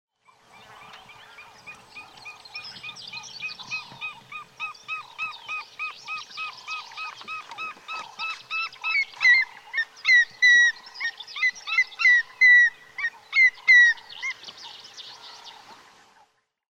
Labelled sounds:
African Grey Hornbill (Lophoceros nasutus)
- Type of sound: song
- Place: Mahango Game reserve, Namibia
- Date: 2016-11-19 7:30
- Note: ID certainty 80%. Only bird seen was a Bradfield's Hornbill, but that one has a somewhat different song